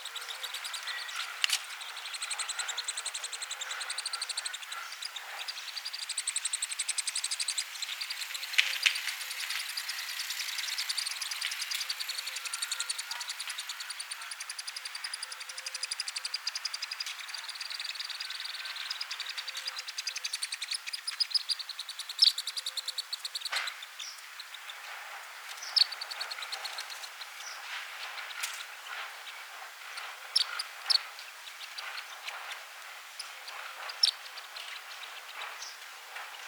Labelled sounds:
Indian Silverbill (Euodice malabarica)